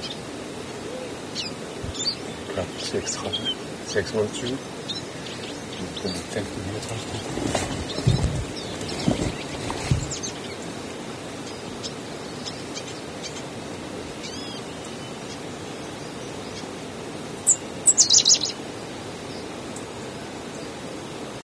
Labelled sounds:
Pale-headed Brushfinch (Atlapetes pallidiceps)
- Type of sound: song